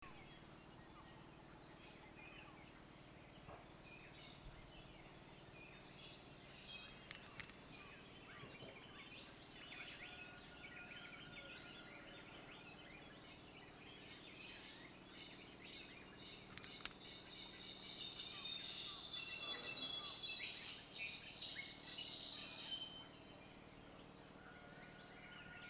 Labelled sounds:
Brown-backed Solitaire (Myadestes occidentalis)
- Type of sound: song
- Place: Chelemha Private Reserve, Alta Verapaz, Guatemala
- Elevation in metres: 2100
- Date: 2015-03-18 06:15